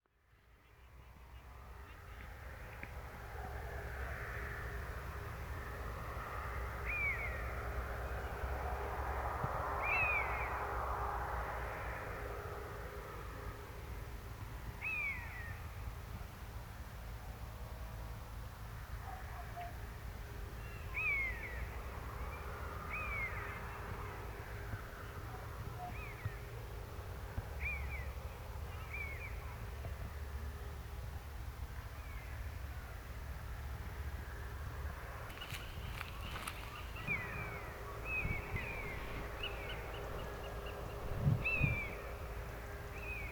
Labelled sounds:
Common Buzzard (Buteo buteo)
- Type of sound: flight call
- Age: adult
- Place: Baix Llobregat (near Sant Climent de Llobregat), Barcelona, Catalunya, Spain
- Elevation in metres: 280
- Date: 2021-02-13 11:00
- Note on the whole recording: Dos individuos de Busardo Ratonero (Buteo buteo) en vuelo. Zona de montaña baja con bosque mediterráneo. Grabado con una Olympus Ls-P4 sin parábola ni micro externo